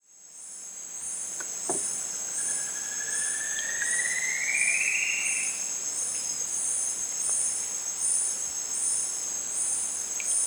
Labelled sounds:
Striped Woodcreeper (Xiphorhynchus obsoletus)
- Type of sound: song
- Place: Montsinéry-Tonnegrande, Rivière des Cascades, French Guiana
- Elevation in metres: 10
- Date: 2022-04-16 19:00